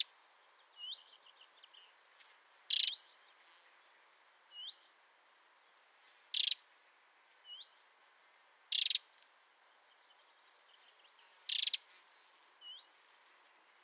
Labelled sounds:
Moltoni's Warbler (Curruca subalpina)